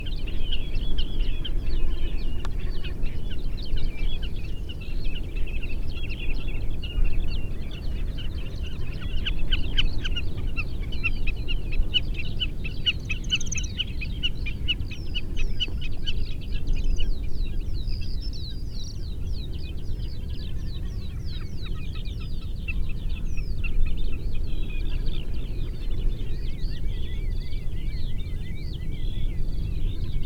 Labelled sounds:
Common Snipe (Gallinago gallinago)
- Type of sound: call, song
- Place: Argyll and Bute, Scotland, United Kingdom
- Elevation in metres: 0
- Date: 2018-05-24 07:01